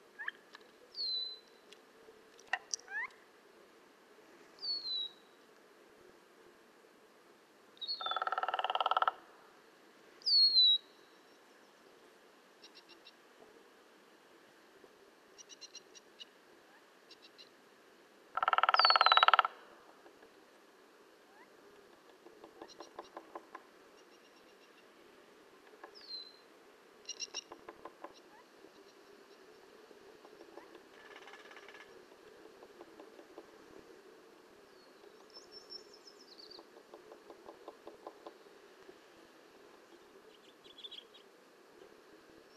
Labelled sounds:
Nuttall's Woodpecker (Dryobates nuttallii)